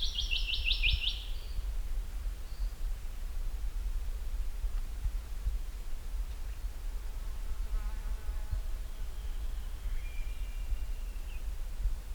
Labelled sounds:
Rufous Whistler (Pachycephala rufiventris)